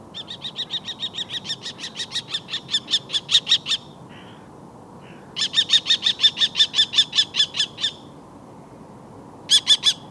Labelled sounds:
Common Kestrel (Falco tinnunculus)
- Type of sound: call
- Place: Hoegaarden, Vlaams-Brabant, Vlaanderen, Belgium
- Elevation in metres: 90
- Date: 2020-10-16 15:40